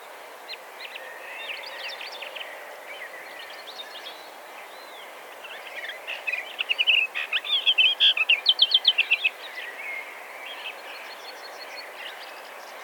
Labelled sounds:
Booted Warbler (Iduna caligata)
- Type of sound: song